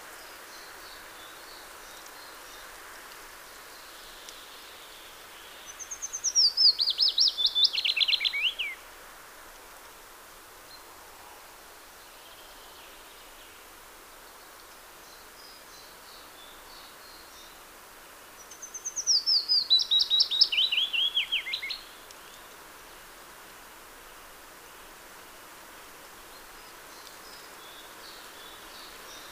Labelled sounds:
Willow Warbler (Phylloscopus trochilus)
- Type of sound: song